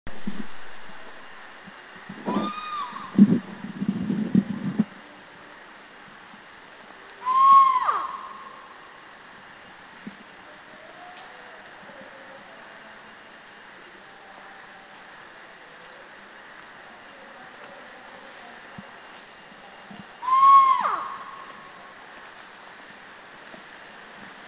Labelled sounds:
Spot-bellied Eagle-Owl (Bubo nipalensis)
- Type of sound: call
- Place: Na Hin Forest, Khammouane Province, Laos
- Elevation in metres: 190
- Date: 2009-12-05 20:00